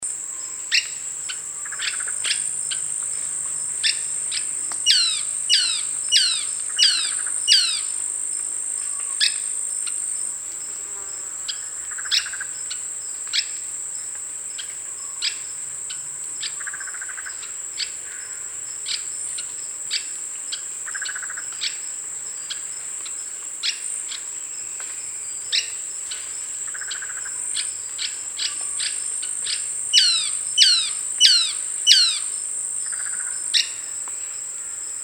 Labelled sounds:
Ochre-bellied Flycatcher (Mionectes oleagineus)
- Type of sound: call, song
- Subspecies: oleagineus
- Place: Cristalino Jungle Lodge, MT, Brazil
- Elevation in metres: 250
- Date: 2003-11-27 09:12
- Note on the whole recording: Terra firme forest with open understory. Single bird, 2-4 m above ground